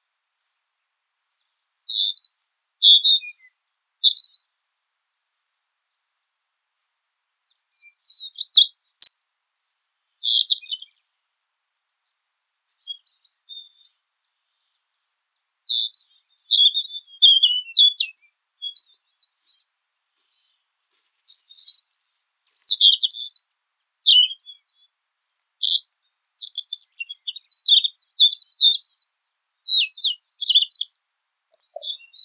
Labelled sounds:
European Robin (Erithacus rubecula)
- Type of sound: song